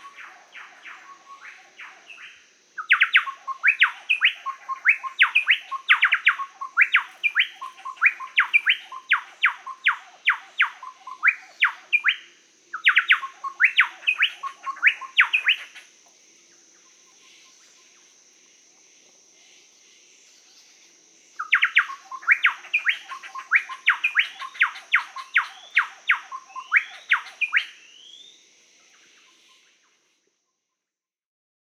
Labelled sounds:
Chowchilla (Orthonyx spaldingii)
- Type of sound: song